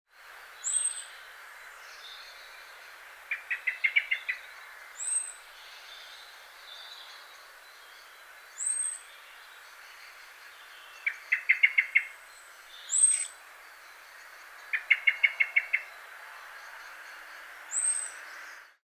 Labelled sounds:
Common Blackbird (Turdus merula)
- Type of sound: alarm call, call
- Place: Mundford, Norfolk, United Kingdom
- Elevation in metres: 20
- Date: 2013-04-02 06:09